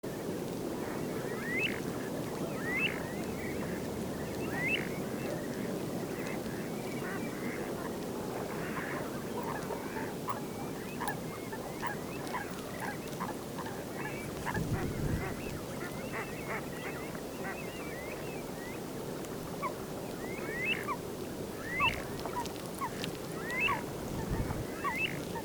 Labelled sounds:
Falcated Duck (Mareca falcata)
- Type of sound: call
- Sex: male
- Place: Sibirtsevo, Chernigovskiy rayon, Primorskiy kray, Russian Federation
- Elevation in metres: 70
- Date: 2015-04-24 22:30